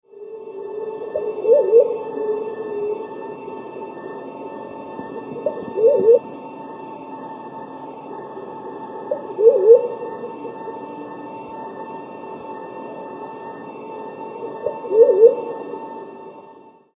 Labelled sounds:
White-faced Cuckoo-Dove (Turacoena manadensis)
- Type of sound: call
- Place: Dumoga Bone National Park, Sulawesi, Indonesia
- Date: 1999-09-23